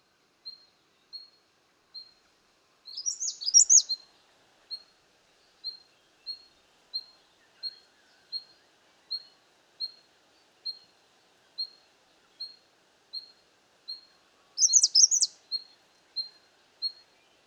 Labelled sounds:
Grey-hooded Warbler (Phylloscopus xanthoschistos)
- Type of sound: call